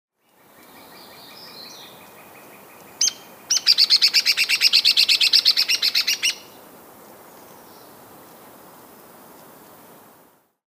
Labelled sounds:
Arizona Woodpecker (Leuconotopicus arizonae)
- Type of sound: call
- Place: Sunny Flat CG, Cave Creek Canyon, Cochise Co., Arizona, United States
- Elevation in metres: 1600
- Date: 2015-05-01 10:30
- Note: on tree trunk